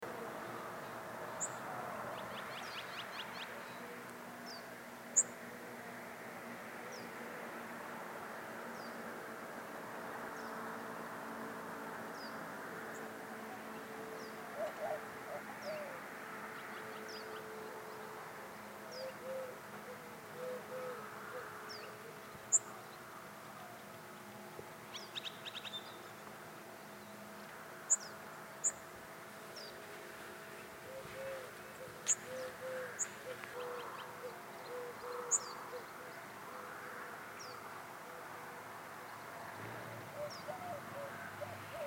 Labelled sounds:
American Yellow Warbler (Setophaga aestiva)
- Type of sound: call, flight call
- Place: Dateland, Yuma County, Arizona, United States
- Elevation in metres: 140
- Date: 2018-04-09 08:30
- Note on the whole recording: Dateland Arizona is an oasis for birds in a vastly dry region of Sonoran desert. There is a small 5 acre Date Palm grove, small community with RV park, many non-native plantings which are occasionally irrigated. The elementary school has sod field for sports and irrigated trees. This Yellow warbler was a male. The call note seemed different to me and I wondered if it is a flight call and possibly different from it's regular call that it would give from breeding habitat